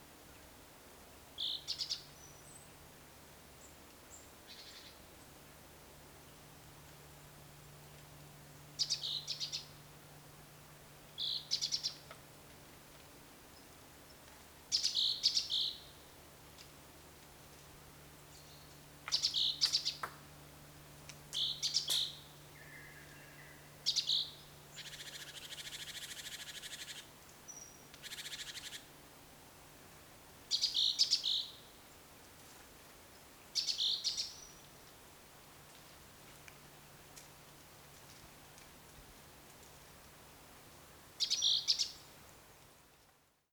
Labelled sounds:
Great Tit (Parus major)
- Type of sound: call